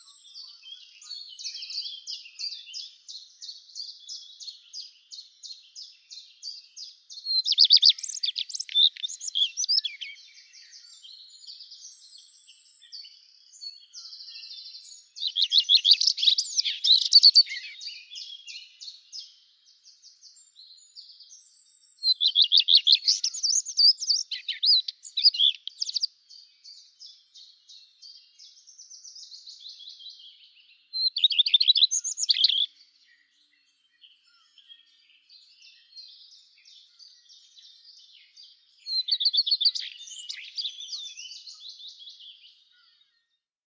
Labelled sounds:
Common Redstart (Phoenicurus phoenicurus)
- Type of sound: song